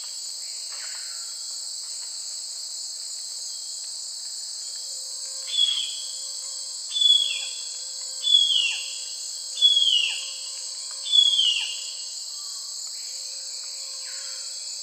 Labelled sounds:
Harpy Eagle (Harpia harpyja)
- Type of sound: begging call